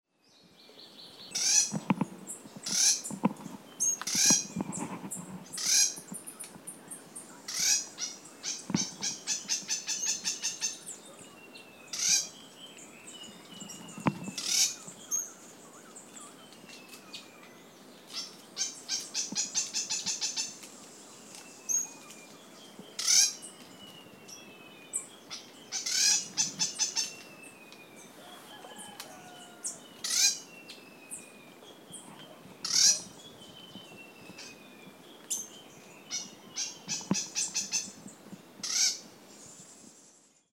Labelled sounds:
Lineated Foliage-gleaner (Syndactyla subalaris)
- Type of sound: call, song
- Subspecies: subalaris
- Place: Maldonado, Carchi, Ecuador
- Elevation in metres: 1900
- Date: 2014-08-22 07:00